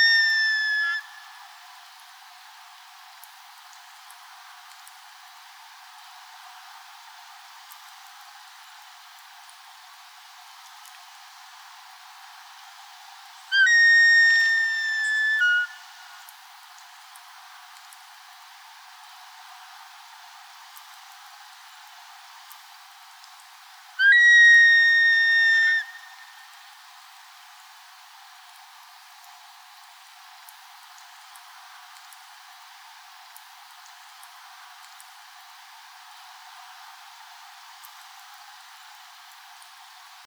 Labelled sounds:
Chaco Eagle (Buteogallus coronatus)
- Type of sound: song